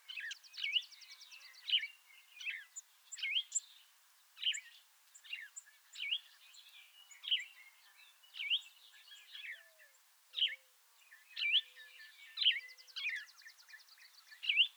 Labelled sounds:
Grey Vireo (Vireo vicinior)
- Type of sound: song